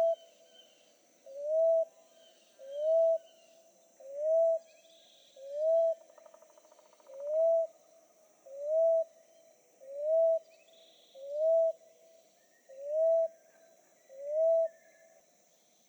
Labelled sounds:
Common Ground Dove (Columbina passerina)
- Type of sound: song